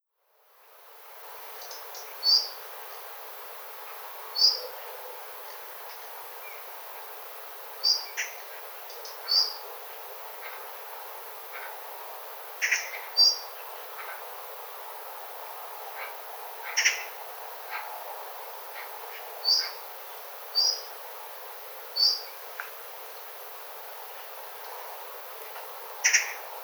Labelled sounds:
Semicollared Flycatcher (Ficedula semitorquata)
- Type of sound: alarm call, call
- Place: Atakent Sitesi, Ankara, Turkey
- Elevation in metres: 1200
- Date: 2022-08-07 19:00